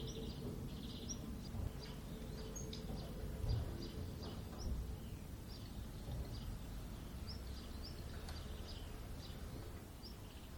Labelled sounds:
Black Redstart (Phoenicurus ochruros)
- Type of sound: call
- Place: Region Hannover (near Uetze), Niedersachsen, Germany
- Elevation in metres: 60
- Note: Tascam DR-05X – recording not modified. Recorded in the garden. Adult birds already feed the young ones. Faint calls only